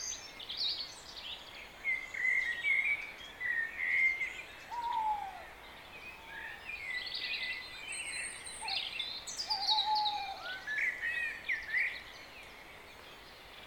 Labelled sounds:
Tawny Owl (Strix aluco)
- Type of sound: song